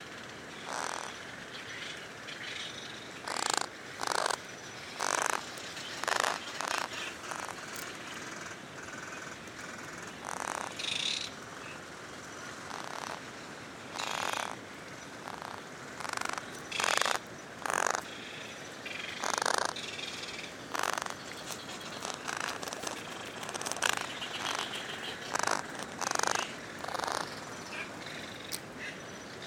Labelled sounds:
Black Noddy (Anous minutus)
- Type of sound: call
- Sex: female, male
- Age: adult
- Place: Wilson Island, Queensland, Australia
- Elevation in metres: 10
- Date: 2007-10-31 17:30
- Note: quiet calls pair on nest, close